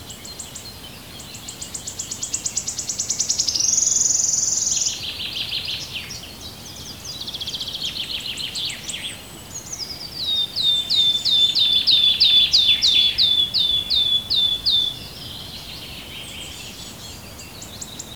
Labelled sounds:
Wood Warbler (Phylloscopus sibilatrix)
- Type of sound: song